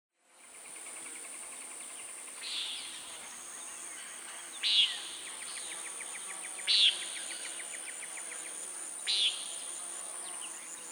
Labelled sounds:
Common Nighthawk (Chordeiles minor)
- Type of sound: flight call
- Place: Research Road, Everglades National Park, Florida, United States
- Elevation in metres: 0
- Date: 2014-07-05 19:26
- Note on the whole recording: see picture high in dead pine display flight, last call just after landing high in dead pine tree